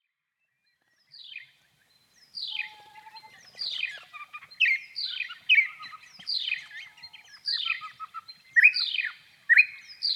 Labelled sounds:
Chirruping Wedgebill (Psophodes cristatus)
- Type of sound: song
- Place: Tibooburra, New South Wales, Australia
- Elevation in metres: 190
- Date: 2016-09-05 07:00